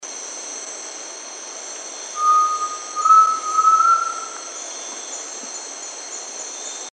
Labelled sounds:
Undulated Tinamou (Crypturellus undulatus)
- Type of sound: song
- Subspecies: yapura
- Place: PNN Amacaycau, Leticia, Amazonas, Colombia
- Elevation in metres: 110